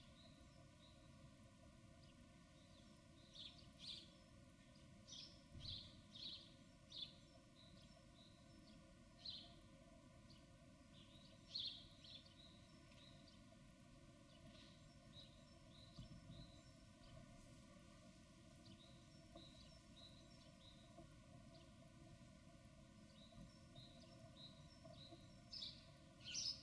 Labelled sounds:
House Sparrow (Passer domesticus)